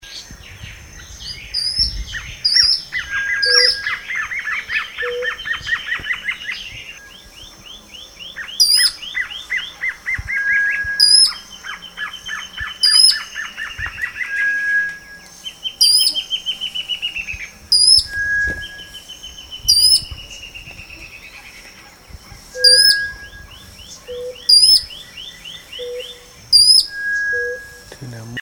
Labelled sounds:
Ochre-lored Flatbill (Tolmomyias flaviventris)
- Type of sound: call
- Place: Puerto Lopez, Meta, Colombia
- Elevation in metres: 170
- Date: 2013-03-06 11:30